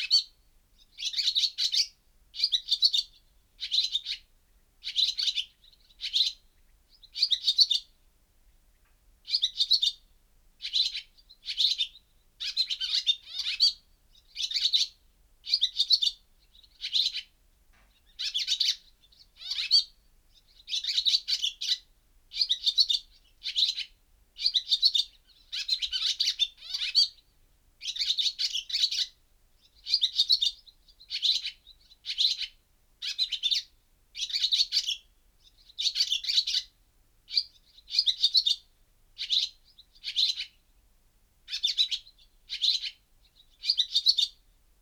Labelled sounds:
Barn Swallow (Hirundo rustica)
- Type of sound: song